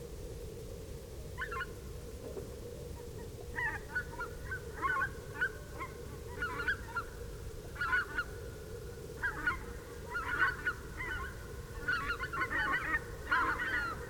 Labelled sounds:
Greater White-fronted Goose (Anser albifrons)
- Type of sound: nocturnal flight call
- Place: Tjele, Viborg Municipality, Central Denmark Region, Denmark
- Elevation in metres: 10
- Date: 2024-03-07 00:00